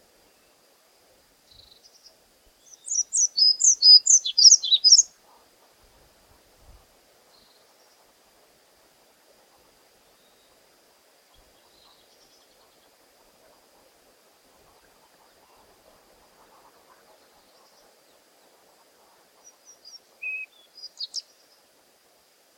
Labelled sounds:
Semicollared Flycatcher (Ficedula semitorquata)
- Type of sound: song